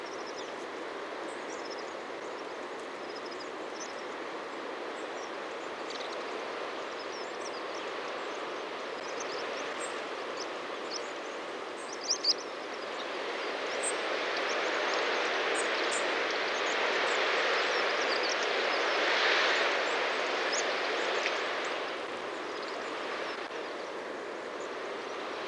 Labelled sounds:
Lapland Longspur (Calcarius lapponicus)
- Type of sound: flight call
- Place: Île-de-Sein, Finistère, Bretagne, France
- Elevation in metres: 0
- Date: 2019-10-08 09:00